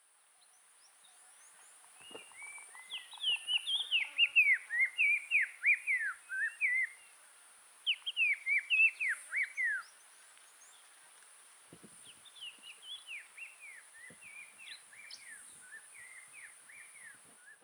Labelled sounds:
Black-crowned Tchagra (Tchagra senegalus)
- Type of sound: song
- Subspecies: senegalus
- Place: Sandicoly (est), Fatick, Senegal
- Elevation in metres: 10
- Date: 2017-06-18 11:00
- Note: At least two birds singing